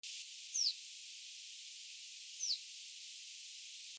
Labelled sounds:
Common Reed Bunting (Emberiza schoeniclus)
- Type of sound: call
- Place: Augsburg, Siebenbrunn, wagu.wis, Germany
- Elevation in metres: 500
- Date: 2016-12-04
- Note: at the edge of mixed forest at a large meadow (mainly agriculturally unused) - sound was trapped